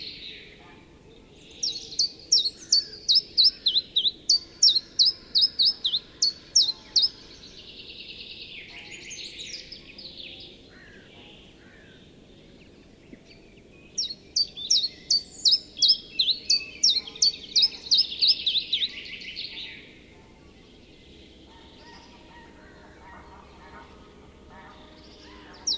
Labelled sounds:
Common Chiffchaff (Phylloscopus collybita)
- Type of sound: song
- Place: Trögden, Uppsala län, Sweden
- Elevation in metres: 10
- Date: 2019-04-19 08:30
- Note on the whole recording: Mixed singer or abberrant singer. Same individual as XC467674. Found 2019 in the same spot as the mixed singer found 2020, XC557933 and XC557934